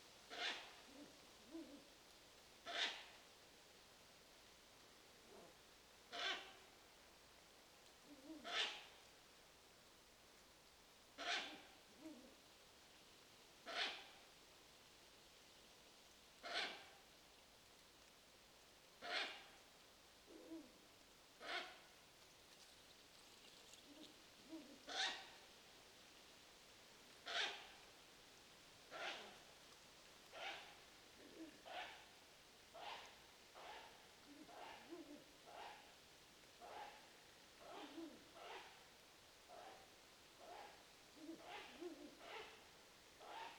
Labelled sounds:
Ural Owl (Strix uralensis)